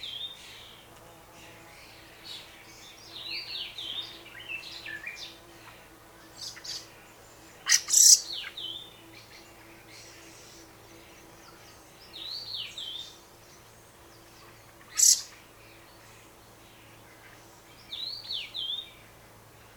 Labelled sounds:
Fieldfare (Turdus pilaris)
- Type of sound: call